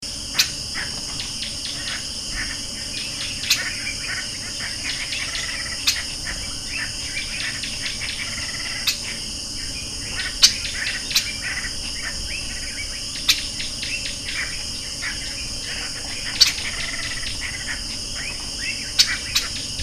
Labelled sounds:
Holub's Golden Weaver (Ploceus xanthops)
- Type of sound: call
- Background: Dark-capped Bulbul (Pycnonotus tricolor)
- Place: South Luangwa National Park Home, Zambia
- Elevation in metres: 510
- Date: 2007-12-06 05:00